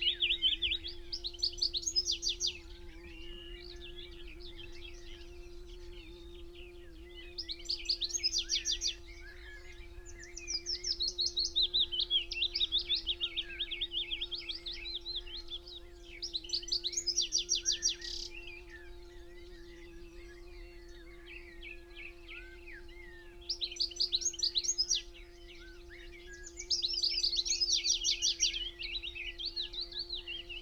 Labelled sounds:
European Goldfinch (Carduelis carduelis)
- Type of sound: song